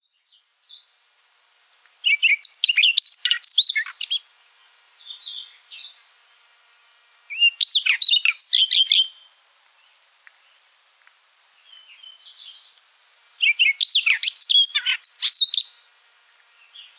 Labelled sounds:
Siberian Rubythroat (Calliope calliope)
- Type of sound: song
- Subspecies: beicki
- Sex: male
- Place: Laoye Shan, Datong, Qinghai, China
- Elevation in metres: 2800
- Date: 2013-06-12 08:30